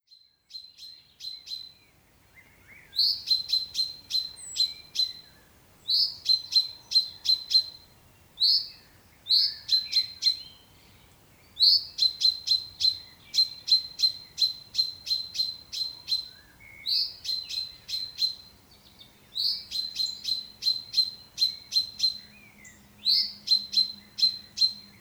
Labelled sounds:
Common Chaffinch (Fringilla coelebs)
- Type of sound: alarm call
- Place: Civitella del Tronto, TE, Italy
- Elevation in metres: 600
- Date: 2018-05-08 17:00
- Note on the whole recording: Mixed wood, alarming in the surroundings of the nest for my presence